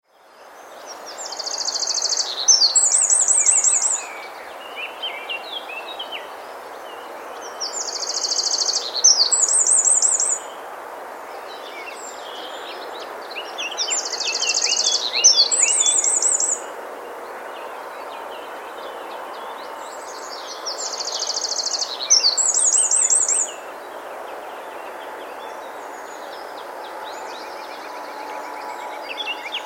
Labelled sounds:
Eurasian Wren (Troglodytes troglodytes)
- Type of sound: song, subsong
- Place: Brañas de Laíño, Dodro, A Coruña, Galicia, Spain
- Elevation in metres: 0
- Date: 2021-03-23 09:00